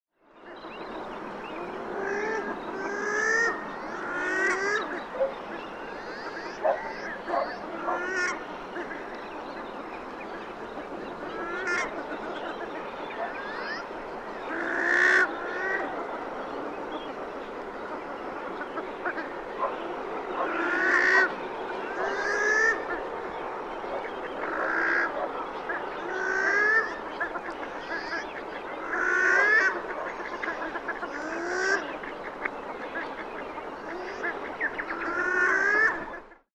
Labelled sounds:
Maned Duck (Chenonetta jubata)
- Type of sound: call
- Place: Peterborough, South Australia, Australia
- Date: 2023-10-27 17:00